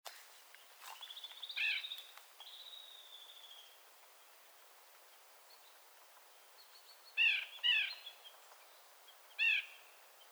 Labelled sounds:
White-breasted Nuthatch (Sitta carolinensis)
- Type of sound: call
- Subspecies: alexandrae
- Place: La Corona Arriba, Sierra San Pedro Martir, Baja California, Mexico
- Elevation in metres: 2500
- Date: 2012-08-17 06:41
- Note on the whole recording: Individual No 3 on this date